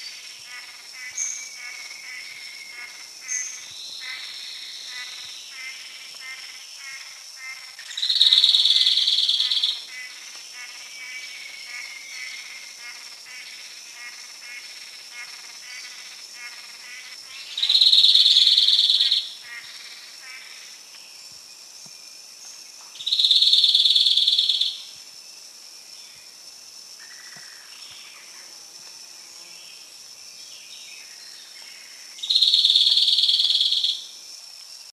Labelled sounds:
Scalloped Antbird (Myrmoderus ruficauda)
- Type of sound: song